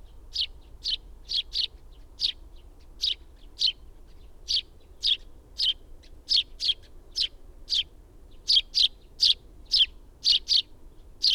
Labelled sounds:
Eurasian Tree Sparrow (Passer montanus)
- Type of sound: call